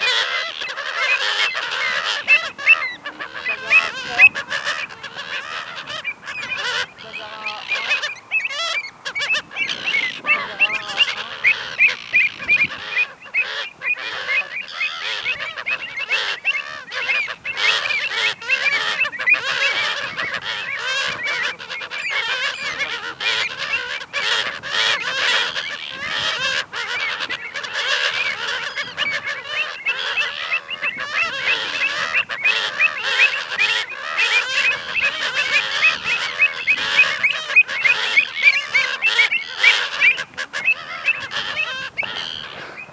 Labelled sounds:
Slender-billed Gull (Chroicocephalus genei)
- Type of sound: alarm call, call, flight call
- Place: Hyères, Var, Provence-Alpes-Côte d'Azur, France
- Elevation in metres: 0
- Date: 2017-06-23 09:00